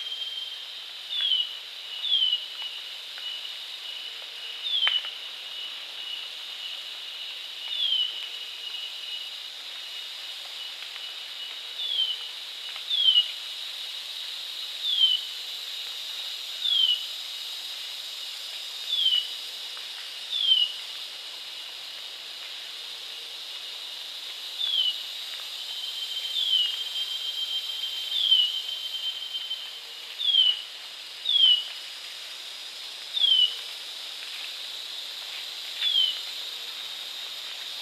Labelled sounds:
Alagoas Antwren (Myrmotherula snowi)
- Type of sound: song